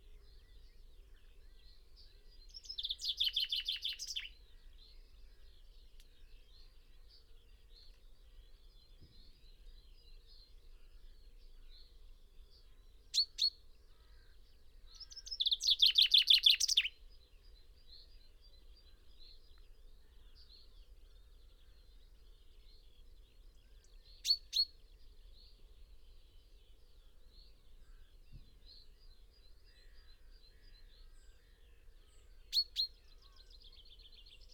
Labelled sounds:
Common Chaffinch (Fringilla coelebs)